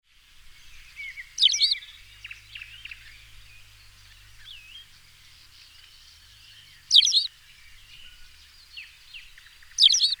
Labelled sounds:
Tawny Pipit (Anthus campestris)
- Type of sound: song
- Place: Gmina Różan (near Różan), makowski, mazowieckie, Poland
- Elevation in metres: 110
- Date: 2015-06-14 19:00